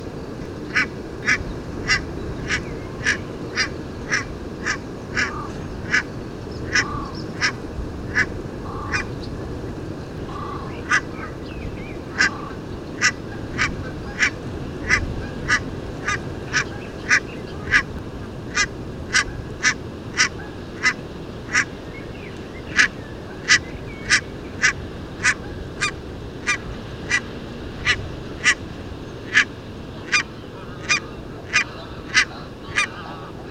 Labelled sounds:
Barnacle Goose (Branta leucopsis)
- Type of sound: call
- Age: adult
- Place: Oudewater, Lopik, Utrecht, Netherlands
- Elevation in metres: 0
- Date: 2021-05-23 9:00